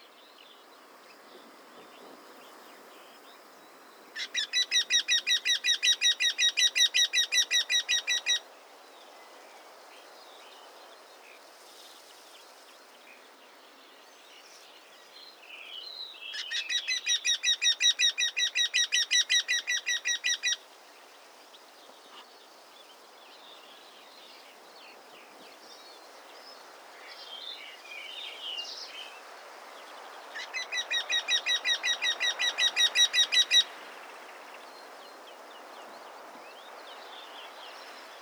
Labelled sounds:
Eurasian Wryneck (Jynx torquilla)
- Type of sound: song